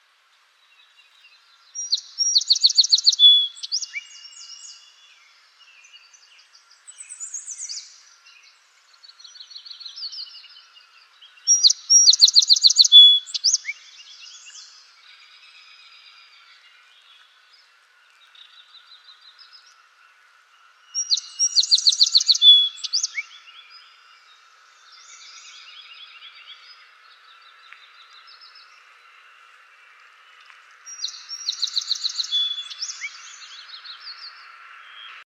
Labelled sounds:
Song Sparrow (Melospiza melodia)
- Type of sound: song